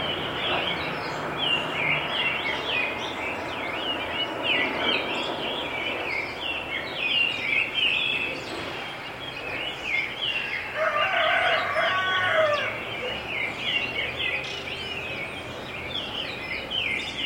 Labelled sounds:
Great Thrush (Turdus fuscater)
- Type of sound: song